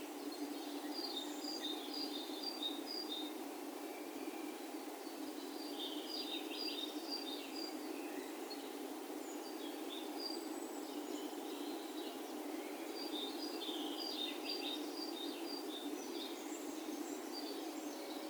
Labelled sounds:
European Robin (Erithacus rubecula)
- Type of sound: song